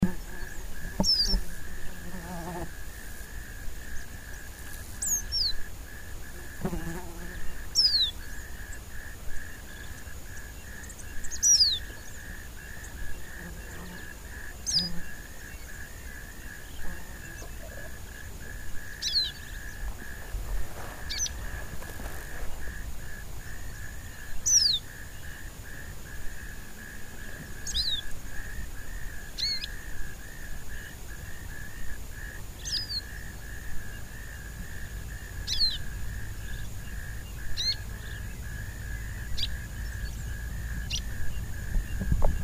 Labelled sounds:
Pearly-bellied Seedeater (Sporophila pileata)
- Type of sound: song
- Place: Estancia El Transito, Concepcion, Corrientes, Argentina
- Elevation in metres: 50
- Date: 2011-12-15